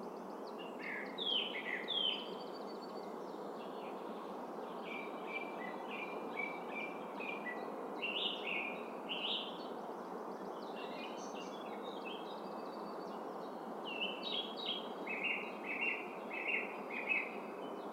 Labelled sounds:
Song Thrush (Turdus philomelos)
- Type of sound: song